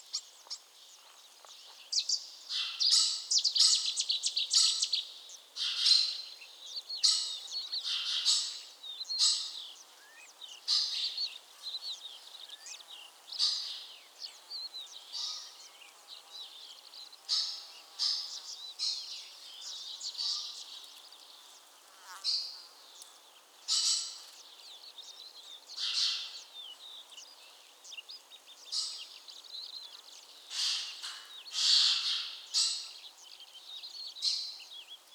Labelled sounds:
Spotless Starling (Sturnus unicolor)